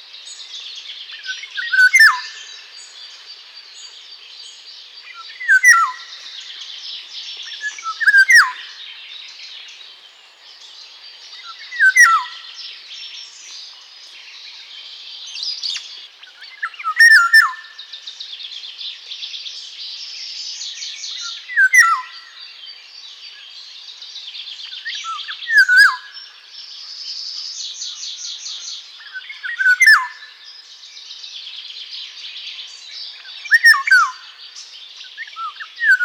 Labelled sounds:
Eurasian Golden Oriole (Oriolus oriolus)
- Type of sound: song